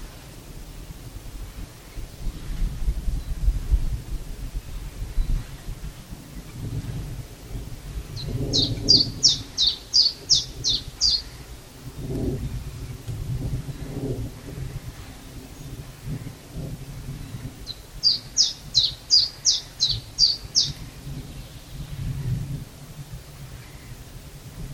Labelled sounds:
Common Chiffchaff (Phylloscopus collybita)
- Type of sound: song